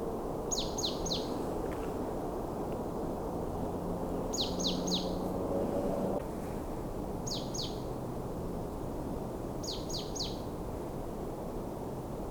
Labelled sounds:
Great Tit (Parus major)